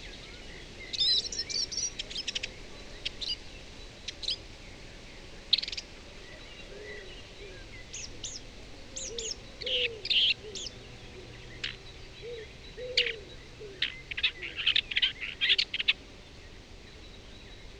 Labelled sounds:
Red-backed Shrike (Lanius collurio)
- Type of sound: song